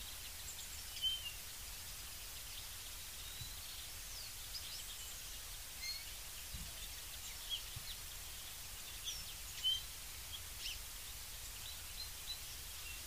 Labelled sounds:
Common Linnet (Linaria cannabina)